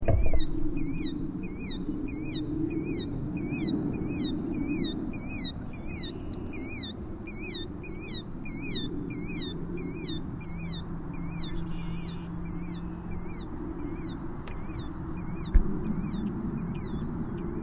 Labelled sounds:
Killdeer (Charadrius vociferus)
- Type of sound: flight call
- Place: University of Connecticut-Storrs (near STORRS MANSFIELD), Tolland, Connecticut, United States
- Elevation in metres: 190
- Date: 2014-04-06 17:00
- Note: Bird was flying 25 meters overhead, had been feeding in muddy field